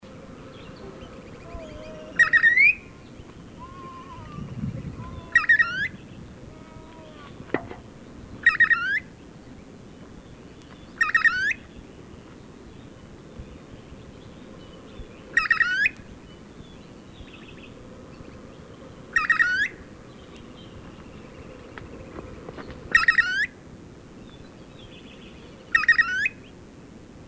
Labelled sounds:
Watkins's Antpitta (Grallaria watkinsi)
- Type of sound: call
- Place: Manabí: Río Ayampe, Ecuador
- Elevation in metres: 100
- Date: 1990-12-29